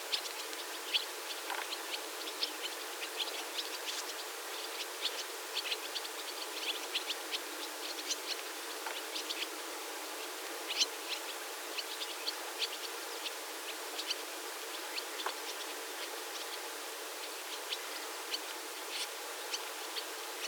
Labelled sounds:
Barn Swallow (Hirundo rustica)
- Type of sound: flight call
- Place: Near swamps, Amboseli, Kajiado County, Kenya
- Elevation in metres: 1100
- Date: 2019-02-13 07:18
- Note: Huge flock near swamp. Recording extracted from camera video. Amplified, noise below 300 kHz removed, and high pass filter applied using Audacity